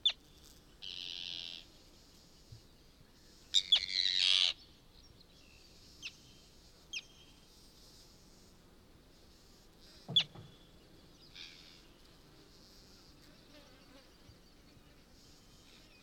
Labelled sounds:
Arctic Tern (Sterna paradisaea)